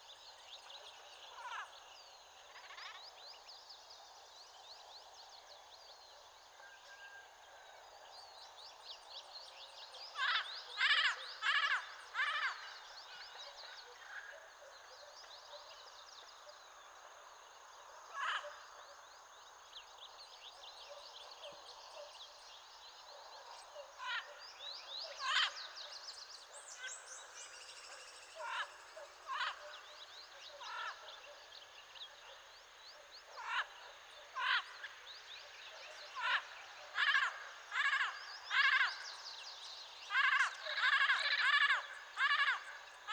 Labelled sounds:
Yellow-headed Amazon (Amazona oratrix)